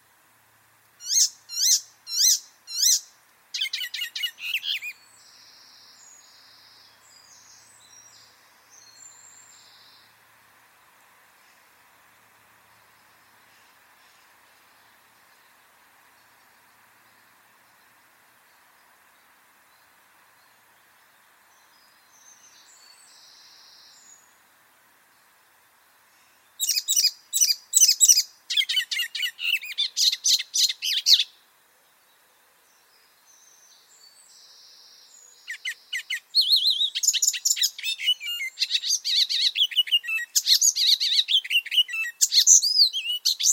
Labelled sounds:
Icterine Warbler (Hippolais icterina)
- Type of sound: song